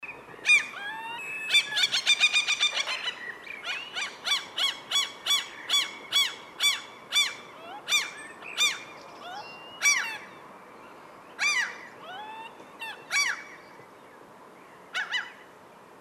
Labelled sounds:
Common Gull (Larus canus)
- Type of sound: song
- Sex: female, male
- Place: Castricum, Castricum, Noord-Holland, Netherlands
- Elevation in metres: 0
- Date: 2021-05-28 13:52
- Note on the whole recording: pair displaying on a roof